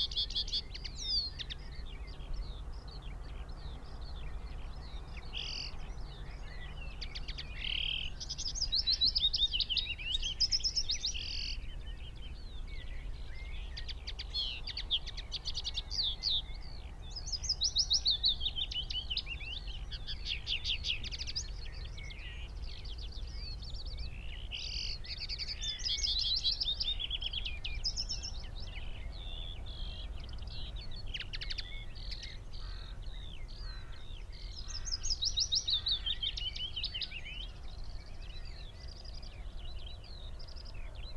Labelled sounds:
Willow Warbler (Phylloscopus trochilus)
- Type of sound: song